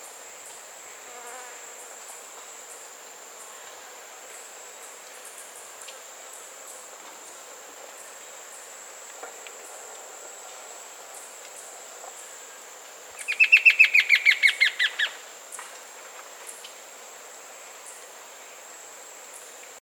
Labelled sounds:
Todd's Antwren (Herpsilochmus stictocephalus)
- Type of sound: song